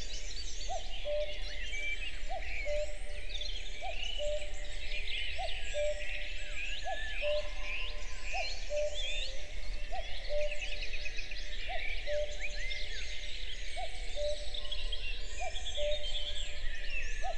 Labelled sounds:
Common Cuckoo (Cuculus canorus)
- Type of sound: song